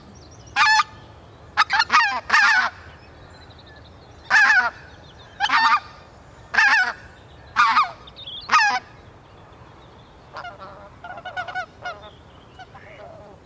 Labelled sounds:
Greater White-fronted Goose (Anser albifrons)
- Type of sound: call
- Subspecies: flavirostris
- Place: Porth Hellick, St Mary's, Isles of Scilly, England, United Kingdom
- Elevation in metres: 2
- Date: 2013-04-12 15:57